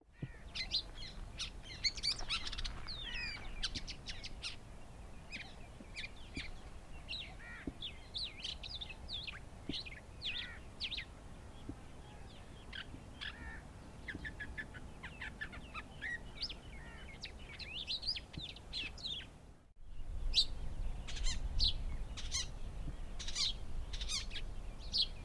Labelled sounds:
Bay-backed Shrike (Lanius vittatus)
- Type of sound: song
- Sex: male, uncertain
- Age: adult
- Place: Wamm Farms, Dibba Al Fujairah, Fujairah, United Arab Emirates
- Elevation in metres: 20
- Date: 2021-04-02 07:30
- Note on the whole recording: Song of adult male singing from Acacia. Species is a rare but annual migrant at this site; this was one of two individuals present at the site on this date. Same bird as featured in XC654156 but bird closer and louder. 22s section excised as bird silent and dominated by House Sparrow; then second period of singing, with House Sparrow calling loudly at same time; sparrow starting at 0:21